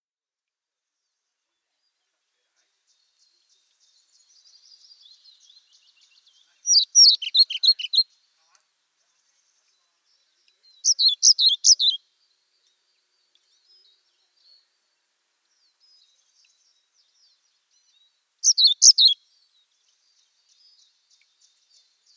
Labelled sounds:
European Pied Flycatcher (Ficedula hypoleuca)
- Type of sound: song
- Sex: male
- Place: Hammervatnet, Levanger, Nord-Trøndelag, Norway
- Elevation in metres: 30
- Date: 2015-05-12 07:30